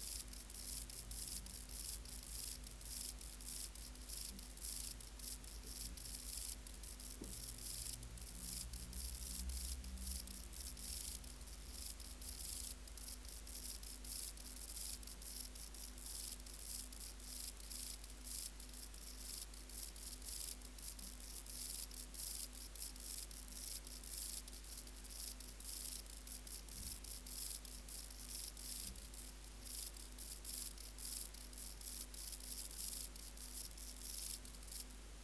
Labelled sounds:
Chorthippus karelini
- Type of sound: courtship song